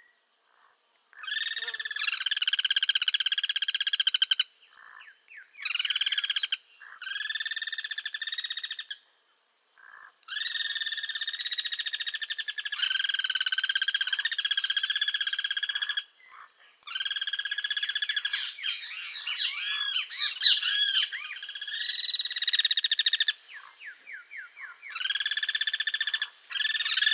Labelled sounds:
Guira Cuckoo (Guira guira)